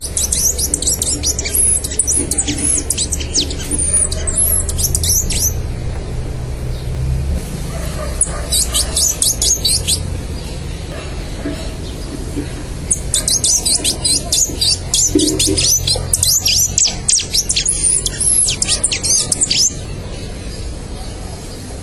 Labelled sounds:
Blue-and-yellow Tanager (Rauenia bonariensis)
- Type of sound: song
- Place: Salto, Salto, Uruguay
- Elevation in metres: 40
- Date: 2011-10-01 16:30